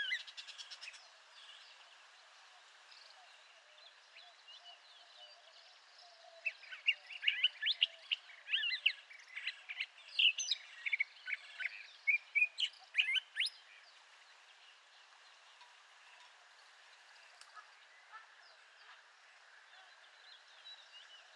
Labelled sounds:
Curve-billed Thrasher (Toxostoma curvirostre)
- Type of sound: song